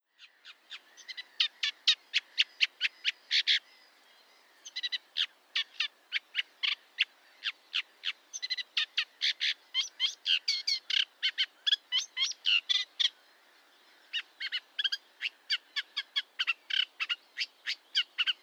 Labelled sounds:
Eurasian Reed Warbler (Acrocephalus scirpaceus)
- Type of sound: song
- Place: Aardlapalu, Kastre Rural Municipality, Tartu maakond, Estonia
- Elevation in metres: 30
- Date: 2021-07-11 06:00